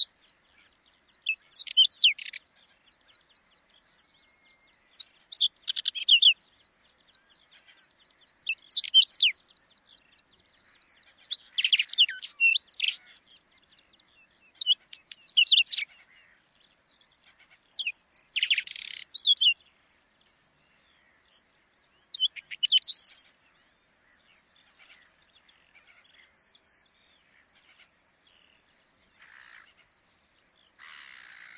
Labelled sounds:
Whinchat (Saxicola rubetra)